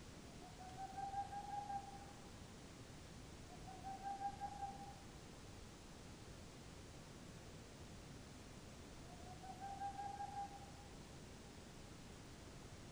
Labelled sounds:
Boreal Owl (Aegolius funereus)
- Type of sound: song